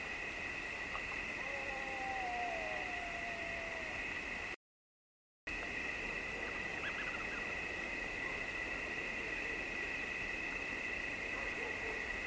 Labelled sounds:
Fea's Petrel (Pterodroma feae)